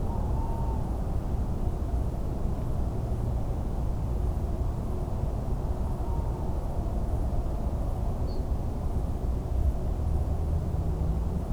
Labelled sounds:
Ortolan Bunting (Emberiza hortulana)
- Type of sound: nocturnal flight call